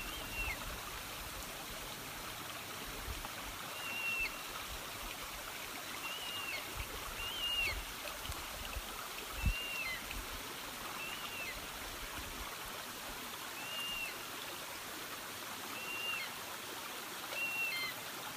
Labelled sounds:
Ferruginous Hawk (Buteo regalis)